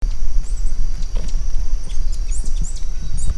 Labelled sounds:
Paradise Tanager (Tangara chilensis)
- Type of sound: call
- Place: Ramal Seringal Cachoeira, Xapuri, Acre, Brazil
- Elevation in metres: 260
- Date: 2013-06-23 07:00